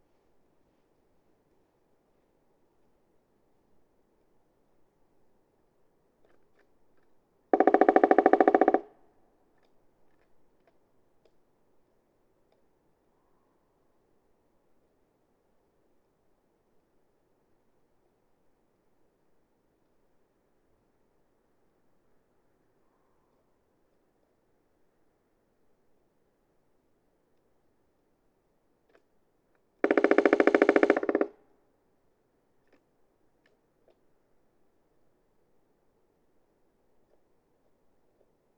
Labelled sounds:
Eurasian Three-toed Woodpecker (Picoides tridactylus)
- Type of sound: drumming